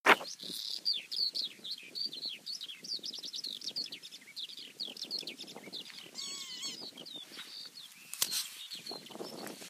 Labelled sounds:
Eurasian Skylark (Alauda arvensis)
- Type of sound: song
- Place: Yorkshire Dales National Park, United Kingdom
- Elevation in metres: 460
- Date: 2014-06-15 15:00